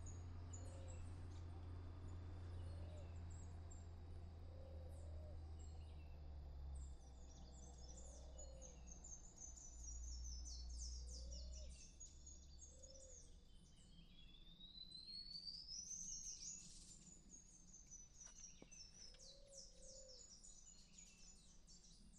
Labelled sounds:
Yungas Warbler (Basileuterus punctipectus)
- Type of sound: song